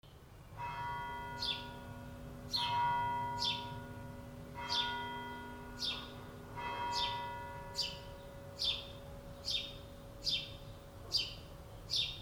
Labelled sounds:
House Sparrow (Passer domesticus)
- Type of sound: song
- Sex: male
- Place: Córdoba, Córdoba, Andalucía, Spain
- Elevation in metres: 110
- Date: 2018-04-28